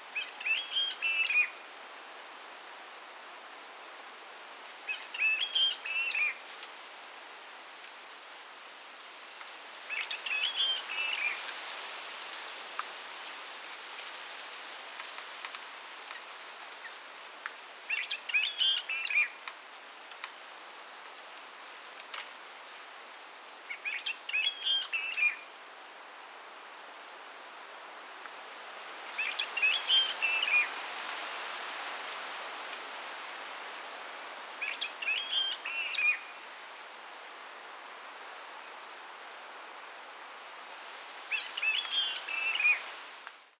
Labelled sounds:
Reunion Bulbul (Hypsipetes borbonicus)
- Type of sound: song